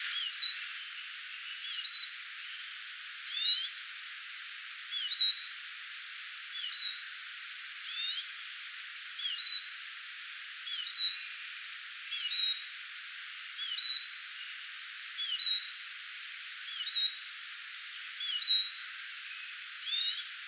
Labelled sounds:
Eurasian Siskin (Spinus spinus)
- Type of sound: call
- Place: Aftonvägen, Tullinge, Stockholm, Sweden
- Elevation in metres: 60
- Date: 2024-03-29 16:30